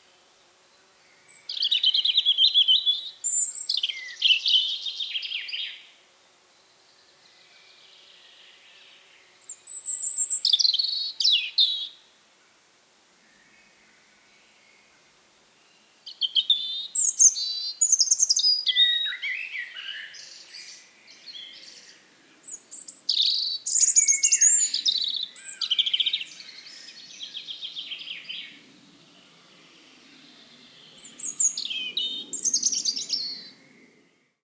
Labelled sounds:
European Robin (Erithacus rubecula)
- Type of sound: song